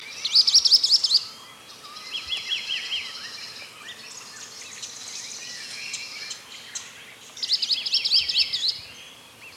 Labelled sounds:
Northern Tufted Flycatcher (Mitrephanes phaeocercus)
- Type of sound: song
- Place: El Jacal de San Antonio area, Colima, Mexico
- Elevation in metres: 1000
- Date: 2002-03-27 06:30
- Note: ID certainty 100%. (Archiv. tape 142 side B track 8 seq. A)